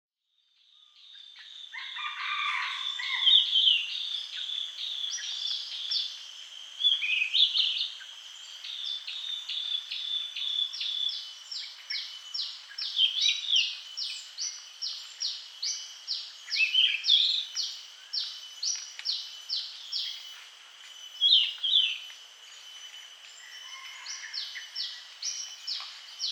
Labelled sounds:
Yellow-rumped Flycatcher (Ficedula zanthopygia)
- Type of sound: song
- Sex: male
- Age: adult
- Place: Ketam Mangroves, Pulau Ubin, Singapore
- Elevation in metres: 10
- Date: 2021-03-24 11:30